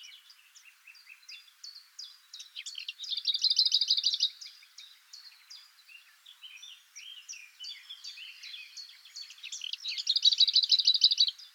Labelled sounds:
Lesser Whitethroat (Curruca curruca)
- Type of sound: song